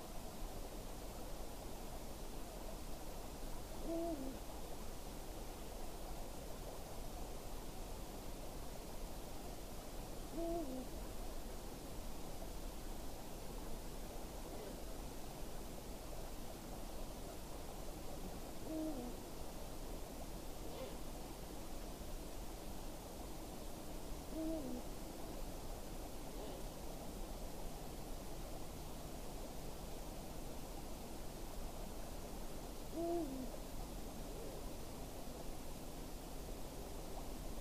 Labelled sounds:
Eurasian Eagle-Owl (Bubo bubo)